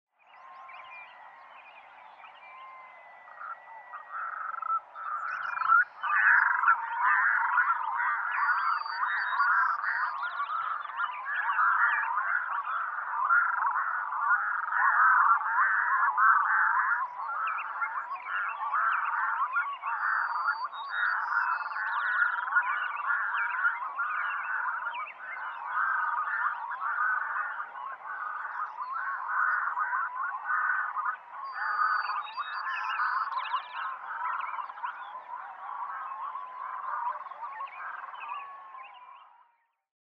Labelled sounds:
Red-throated Loon (Gavia stellata)
- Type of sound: call
- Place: Nome, Nome, Alaska, United States
- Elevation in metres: 10
- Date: 2016-06-01 05:30